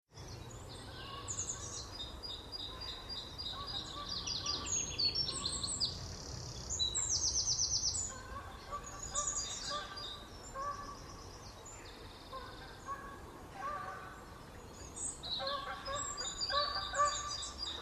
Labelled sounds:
Canada Goose (Branta canadensis)
- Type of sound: flight call
- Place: Genneper Parken, Eindhoven, Noord-Brabant, Netherlands
- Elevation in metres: 20
- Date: 2019-04-21 08:20
- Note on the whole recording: male female